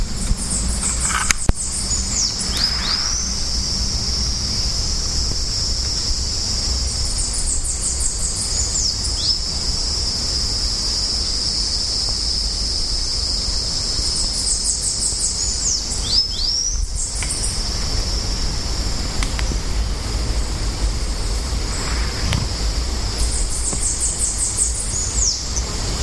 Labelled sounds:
Bananaquit (Coereba flaveola)
- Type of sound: song
- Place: Timbaúba, Pernambuco, Brazil
- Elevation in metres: 440
- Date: 2012-04-21 10:00